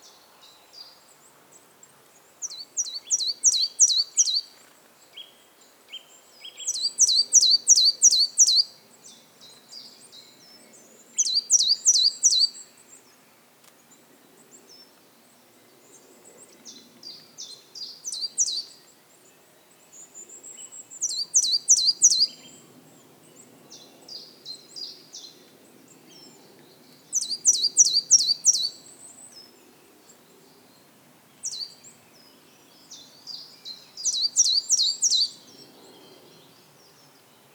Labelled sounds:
Coal Tit (Periparus ater)
- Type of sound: song